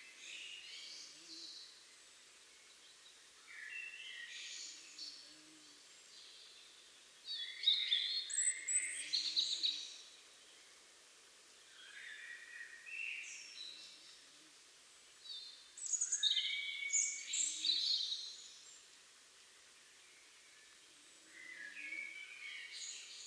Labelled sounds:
European Robin (Erithacus rubecula)
- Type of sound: song